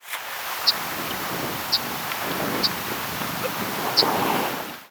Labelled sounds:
Yellowhammer (Emberiza citrinella)
- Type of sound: alarm call, call
- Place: Gmina Jutrosin (near Jutrosin), rawicki, wielkopolskie, Poland
- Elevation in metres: 100
- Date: 2019-12-27 12:30